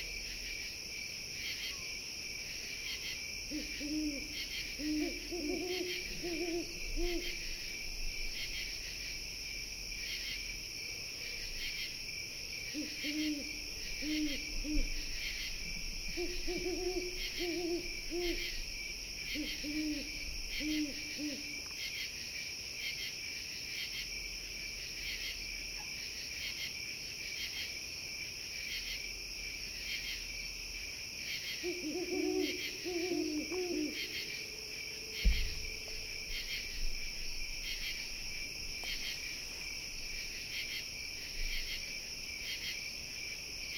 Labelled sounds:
Great Horned Owl (Bubo virginianus)
- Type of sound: call